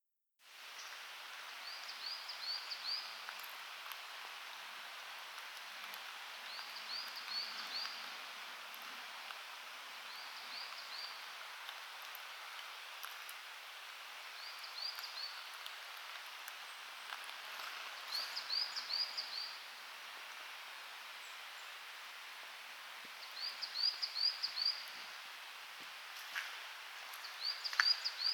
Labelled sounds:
Coal Tit (Periparus ater)
- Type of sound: song
- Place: Hochtaunuskreis (near Königstein im Taunus), Darmstadt, Hessen, Germany
- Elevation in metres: 700
- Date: 2016-02-14 09:30